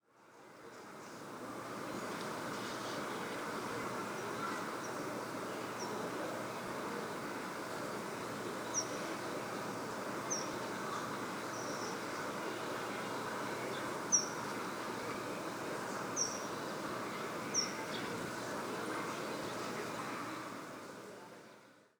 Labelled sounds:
Common Kingfisher (Alcedo atthis)
- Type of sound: call, flight call
- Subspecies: bengalensis
- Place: Tianlin Community, Shanghai, China
- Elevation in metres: 10
- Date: 2022-10-13 10:15